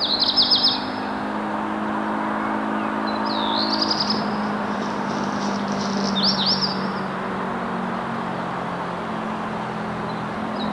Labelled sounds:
Black Redstart (Phoenicurus ochruros)
- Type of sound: song